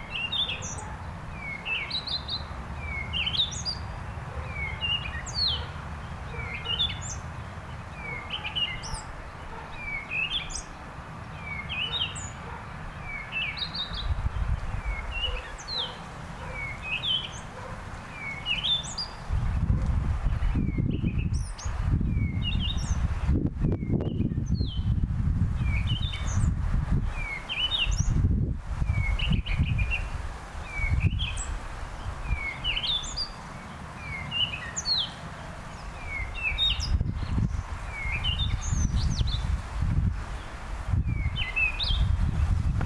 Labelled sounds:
Cape Robin-Chat (Cossypha caffra)
- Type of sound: song